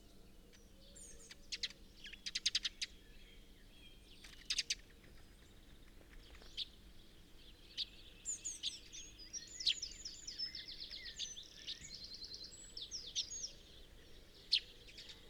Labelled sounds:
Eurasian Tree Sparrow (Passer montanus)
- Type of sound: call
- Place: Ryedale District (near Helperthorpe), North Yorkshire, England, United Kingdom
- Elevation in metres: 80
- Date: 2015-06-17 05:10